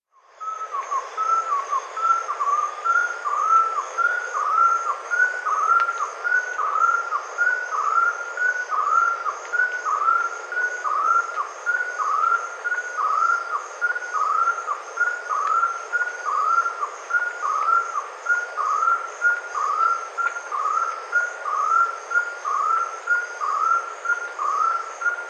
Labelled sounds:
Chestnut-headed Crake (Rufirallus castaneiceps)
- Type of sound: song
- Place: Amazon Manu Lodge, Madre de Dios, Peru
- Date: 2009-07-23 14:00
- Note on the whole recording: ID certainty 100%. (Archiv. tape 544 side A track 15 seq. A)